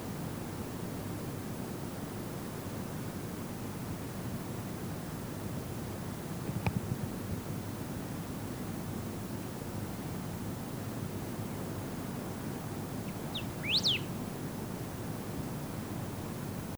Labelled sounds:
Golden-billed Saltator (Saltator aurantiirostris)
- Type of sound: song